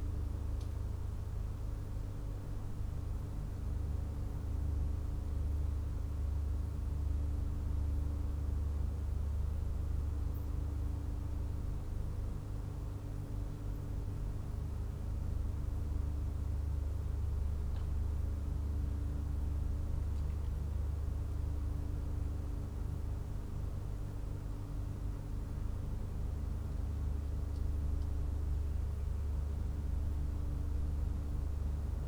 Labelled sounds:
Common Greenshank (Tringa nebularia)
- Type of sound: nocturnal flight call